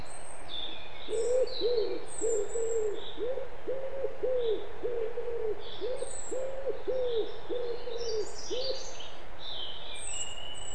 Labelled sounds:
Common Wood Pigeon (Columba palumbus)
- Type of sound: song
- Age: adult
- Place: Bieszczadzki PN, Nasiczne, Carphatian Mountains, Poland
- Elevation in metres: 700
- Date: 2020-05-23 7:15
- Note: Automatic record, the edge of the beech forest near stream